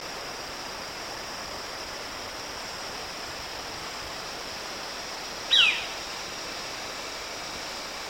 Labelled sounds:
Bar-bellied Pitta (Hydrornis elliotii)
- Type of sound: call
- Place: Vu Qang, Ha Tinh Province, Vietnam
- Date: 1994-06-07
- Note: Previously published on AVoCet as AV5465. Certainty: 100%. ID determined by: not specifically indicated; recordist normally sees birds recorded and indicates if any question. GPS: Threatened Birds of Asia. Habitat: primary forest